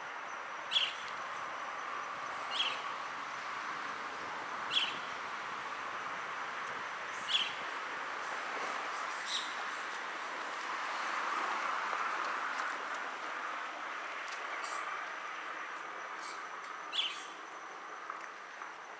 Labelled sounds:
Boat-billed Flycatcher (Megarynchus pitangua)
- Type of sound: song